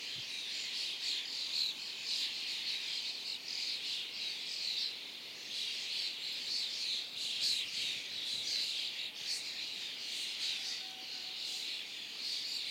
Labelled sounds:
Common Starling (Sturnus vulgaris)
- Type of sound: call
- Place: Gmina Podegrodzie (near Podegrodzie), nowosądecki, Lesser Poland Voivodeship, Poland
- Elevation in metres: 300
- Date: 2022-05-29 17:00